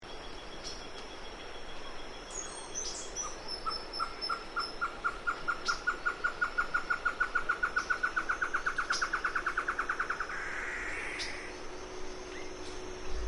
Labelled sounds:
Great Antshrike (Taraba major)
- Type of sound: song
- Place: Manu Learning Center, Madre de Dios, Peru
- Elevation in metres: 500
- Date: 2011-06-06 06:33
- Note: same individual as XC122576. one strophe of full natural song